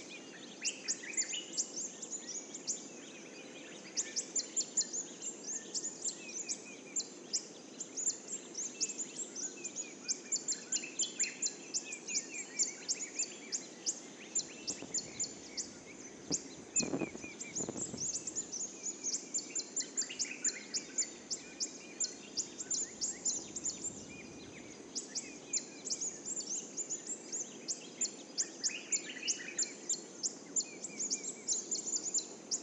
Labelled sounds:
Van Hasselt's Sunbird (Leptocoma brasiliana)
- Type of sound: song